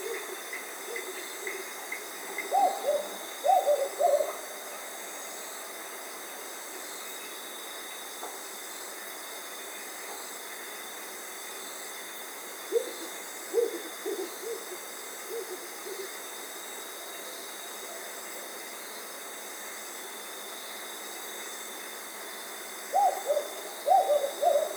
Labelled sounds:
African Wood Owl (Strix woodfordii)